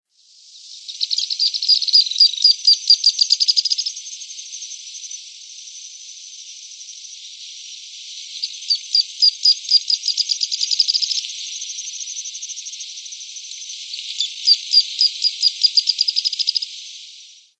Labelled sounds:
Straight-billed Reedhaunter (Limnoctites rectirostris)
- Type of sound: song
- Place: Otamendi, Campana, Buenos Aires, Argentina
- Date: 2001-11-21